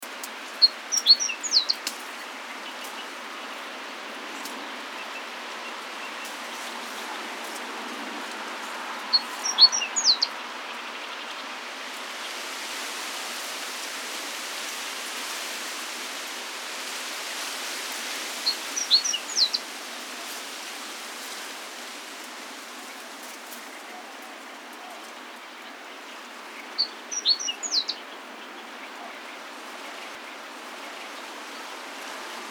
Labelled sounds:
Japanese Reed Bunting (Emberiza yessoensis)
- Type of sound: song
- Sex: male
- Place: Tonegawa, Chiba Prefecture, Japan
- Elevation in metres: 0
- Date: 2013-06-29 08:50
- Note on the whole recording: Singing atop reeds growing in shallow water